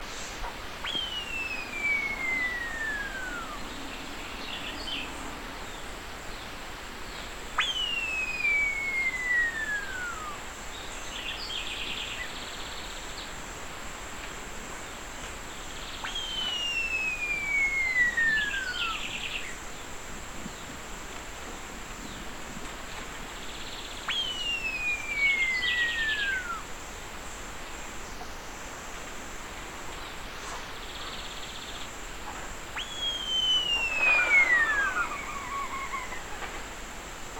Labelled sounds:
Yellow-knobbed Curassow (Crax daubentoni)
- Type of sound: song
- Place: Hato Mataclara, Cojedes, Venezuela
- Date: 1999-07-31